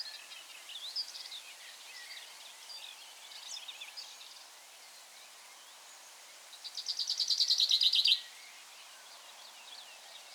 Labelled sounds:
Common Chaffinch (Fringilla coelebs)
- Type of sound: song